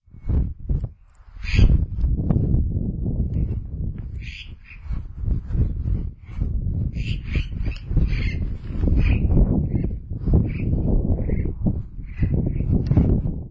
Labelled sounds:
Superb Parrot (Polytelis swainsonii)
- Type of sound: call
- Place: Macquarie, Australian Capital Territory, Australia
- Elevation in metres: 600
- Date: 2013-11-09 19:00
- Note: Flock of 5 in a playing field. Very windy